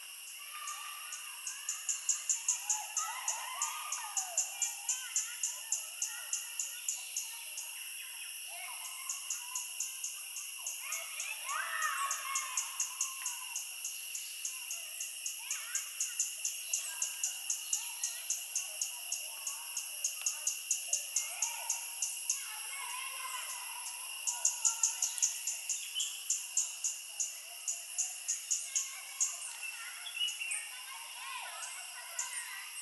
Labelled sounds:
Pale-billed Flowerpecker (Dicaeum erythrorhynchos)
- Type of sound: call